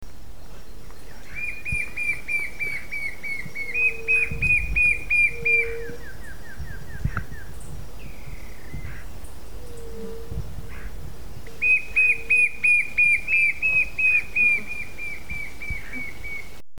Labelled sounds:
White-shouldered Fire-eye (Pyriglena leucoptera)
- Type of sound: song
- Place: Fazenda Colorado, Londrina - PR, Brazil
- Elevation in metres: 580
- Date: 2010-10-31 9:56